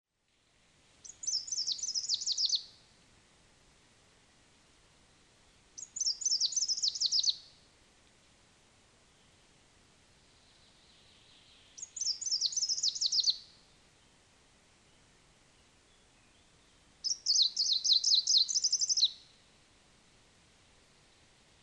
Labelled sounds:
Greenish Warbler (Phylloscopus trochiloides)
- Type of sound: song
- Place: Örskär, Uppland, Sweden
- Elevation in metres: 50
- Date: 2012-06-16 09:30
- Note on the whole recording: Same bird on XC108557 - XC108559